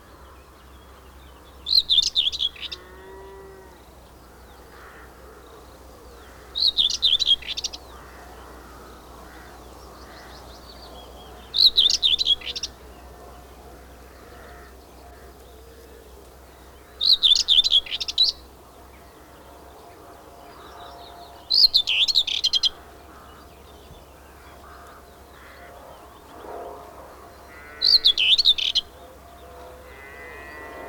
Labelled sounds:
Common Whitethroat (Curruca communis)
- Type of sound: song